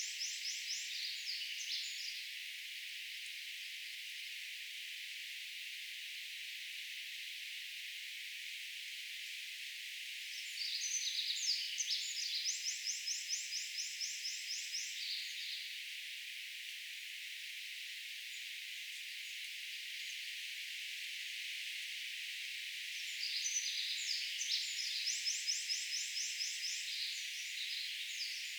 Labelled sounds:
Olive-backed Pipit (Anthus hodgsoni)
- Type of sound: song